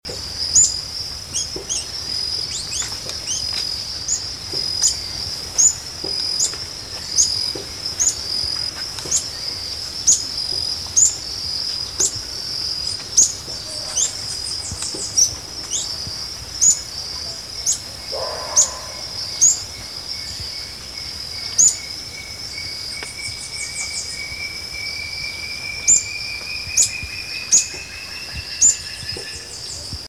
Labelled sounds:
Saw-billed Hermit (Ramphodon naevius)
- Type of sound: call
- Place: Boraceia Biological Station, SP state, Brazil
- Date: 1997-09-05